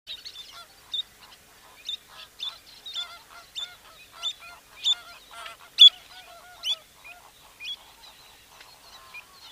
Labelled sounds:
Little Tern (Sternula albifrons)
- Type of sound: begging call, flight call
- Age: juvenile
- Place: salinas de bonanza, sanlúcar de barrameda, cádiz, andalucía, Spain
- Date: 2016-08-07